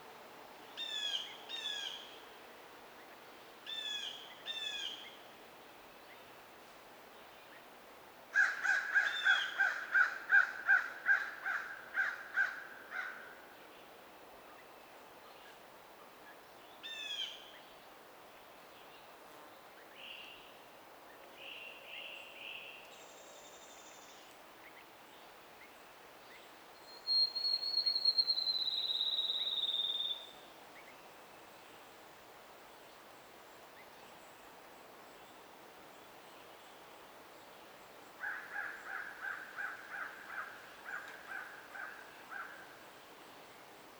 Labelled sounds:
Field Sparrow (Spizella pusilla)
- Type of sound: song